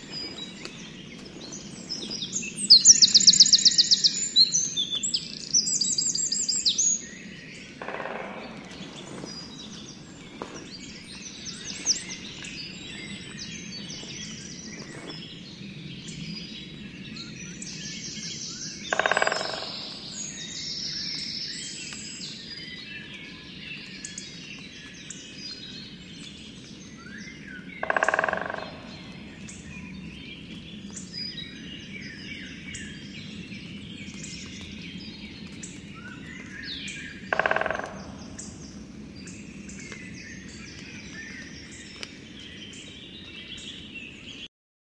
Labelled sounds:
Black Woodpecker (Dryocopus martius)
- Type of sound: drumming